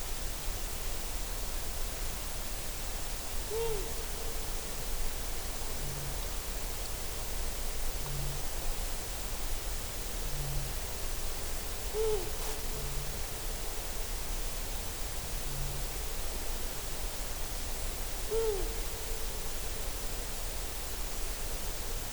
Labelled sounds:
Long-eared Owl (Asio otus)